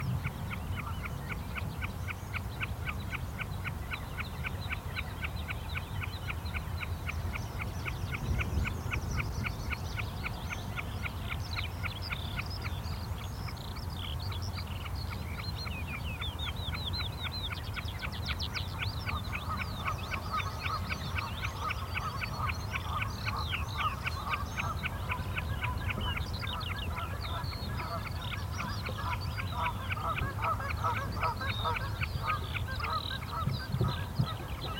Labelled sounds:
Common Snipe (Gallinago gallinago)
- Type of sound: song
- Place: Arrondissement Antwerpen (near Kalmthout), Antwerp, Flanders, Belgium
- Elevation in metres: 20
- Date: 2023-04-23 09:00